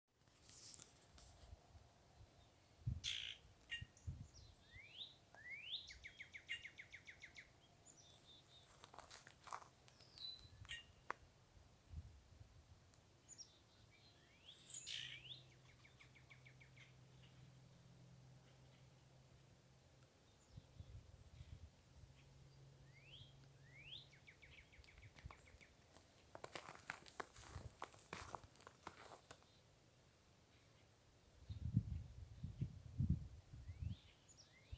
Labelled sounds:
Northern Cardinal (Cardinalis cardinalis)
- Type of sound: song
- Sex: male
- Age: adult
- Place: Selwyn (near Bridgenorth), Peterborough County, Ontario, Canada
- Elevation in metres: 260
- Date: 2020-04-15 09:30